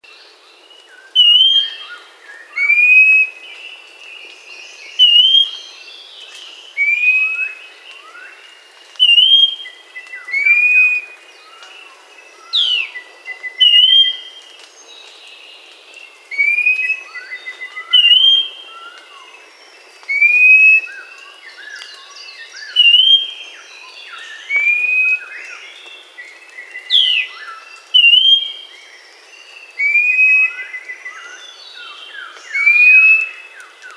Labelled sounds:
Streaked Wren-Babbler (Gypsophila brevicaudata)
- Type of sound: song
- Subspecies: proxima
- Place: Bach Ma, Vietnam
- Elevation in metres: 1300
- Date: 2009-03-06